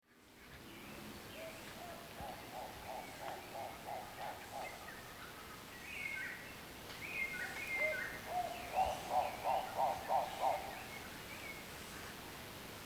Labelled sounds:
Livingstone's Turaco (Tauraco livingstonii)
- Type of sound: song
- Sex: male
- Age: adult
- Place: Kiledo Lodge (formerly), Junction Gate, Chipinge, Manicaland Province, Zimbabwe
- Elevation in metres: 1100
- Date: 1993-01-11 10:00
- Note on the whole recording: A number of birds singing in forest. Original analogue recording digitized. Minimal high pass filtering applied; normalized to -18dB